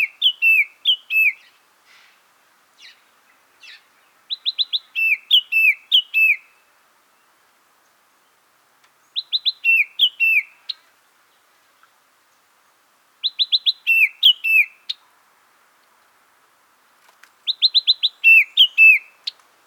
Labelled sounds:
White-throated Robin-Chat (Cossypha humeralis)
- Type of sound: song